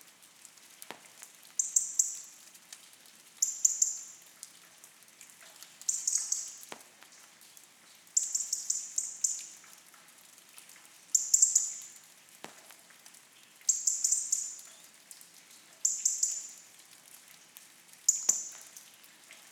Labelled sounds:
European Robin (Erithacus rubecula)
- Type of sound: call